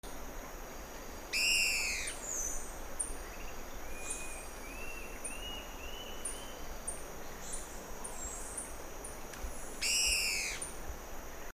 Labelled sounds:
Tufted Antshrike (Mackenziaena severa)
- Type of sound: Call
- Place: Brazil São josé dos Campos/SP, Brazil
- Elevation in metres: 700
- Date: 2010-03-23